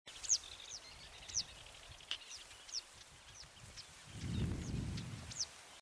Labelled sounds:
Citrine Wagtail (Motacilla citreola)
- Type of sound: flight call
- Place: Kyzylkol Lake, Kazakhstan
- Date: 2009-05-07 10:00